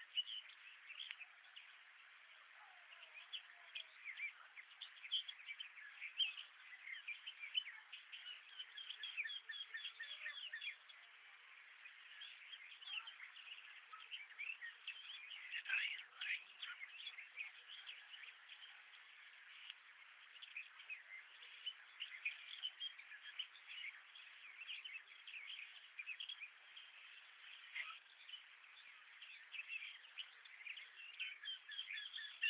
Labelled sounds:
Eurasian Wryneck (Jynx torquilla)
- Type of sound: alarm call